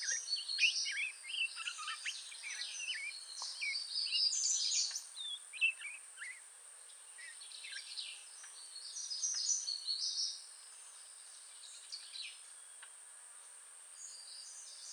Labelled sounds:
Black-headed Grosbeak (Pheucticus melanocephalus)